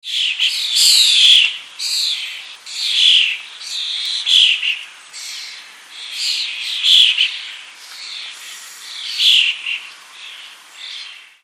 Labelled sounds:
Common Starling (Sturnus vulgaris)
- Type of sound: begging call
- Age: juvenile
- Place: Meckenbeuren, Germany
- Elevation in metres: 420
- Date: 2013-05-20 09:30